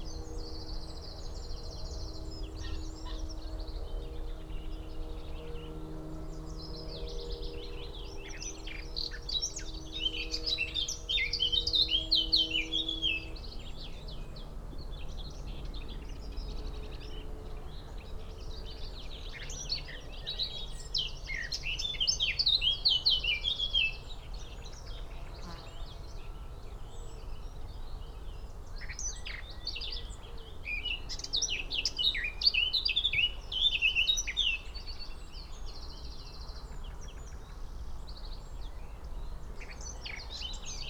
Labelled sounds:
Eurasian Blackcap (Sylvia atricapilla)
- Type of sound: song